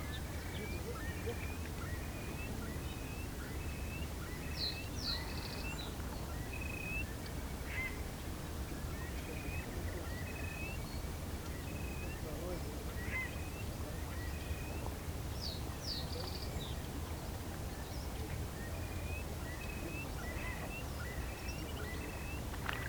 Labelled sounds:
Common Reed Bunting (Emberiza schoeniclus)
- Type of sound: song